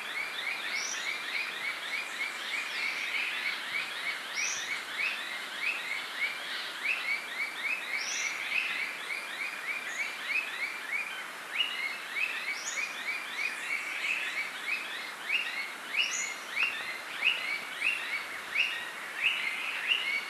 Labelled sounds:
Olivaceous Woodcreeper (Sittasomus griseicapillus)
- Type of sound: call